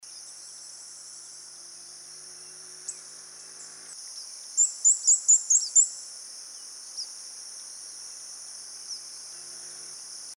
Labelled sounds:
Orange-bellied Flowerpecker (Dicaeum trigonostigma)
- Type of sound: song
- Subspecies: cinereigulare
- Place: Maragusan (San Mariano) (near Maragusan), Compostela Valley, Davao Region, Philippines
- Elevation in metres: 750
- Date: 2020-02-13 17:45
- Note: Thanks to Rob Hutchinson for confirming the ID